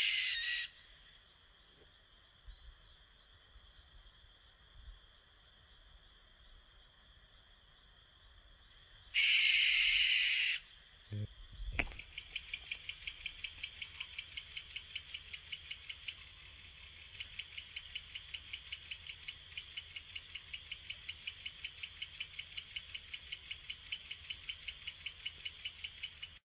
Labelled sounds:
American Barn Owl (Tyto furcata)
- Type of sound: call